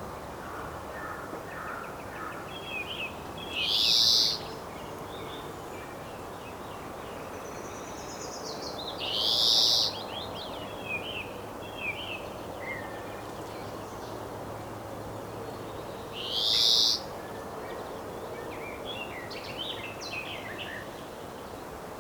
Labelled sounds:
European Greenfinch (Chloris chloris)